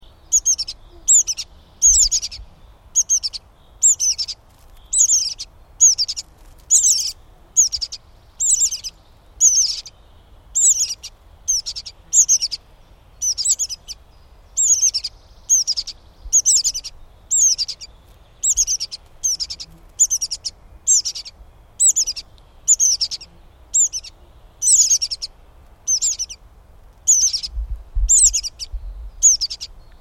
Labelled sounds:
European Crested Tit (Lophophanes cristatus)
- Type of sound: begging call
- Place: Supraśl, białostocki, Podlaskie Voivodeship, Poland
- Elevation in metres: 150
- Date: 2013-06-15 20:00